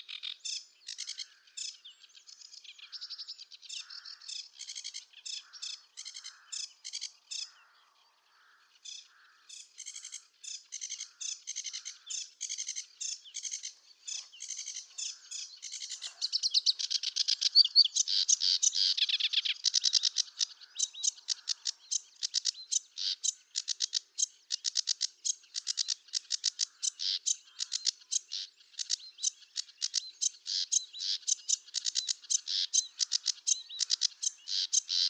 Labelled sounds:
Sedge Warbler (Acrocephalus schoenobaenus)
- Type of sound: song